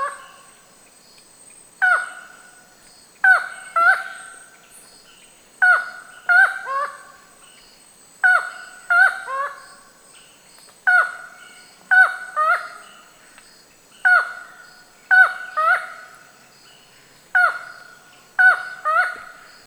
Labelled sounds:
Cryptic Forest Falcon (Micrastur mintoni)
- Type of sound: canto